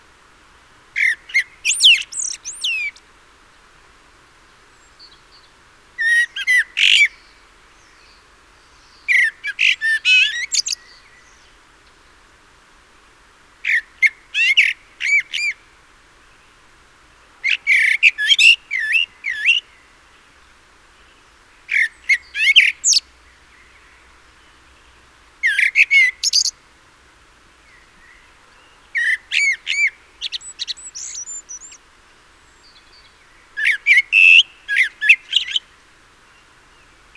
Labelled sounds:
Common Blackbird (Turdus merula)
- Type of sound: song